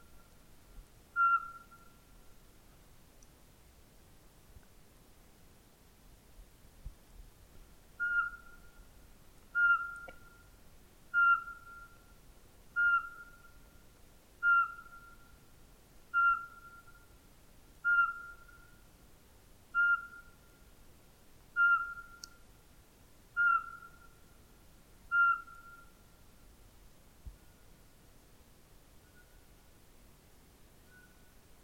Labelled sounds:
Eurasian Pygmy Owl (Glaucidium passerinum)
- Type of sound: song